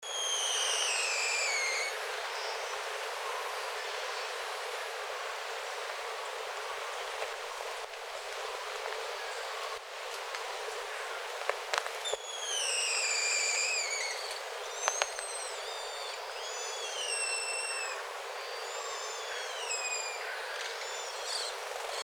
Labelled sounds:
Sharpbill (Oxyruncus cristatus)
- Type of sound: song
- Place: Brazil Parauapebas, Para, Brazil
- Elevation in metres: 240
- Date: 2011-09-17 11:30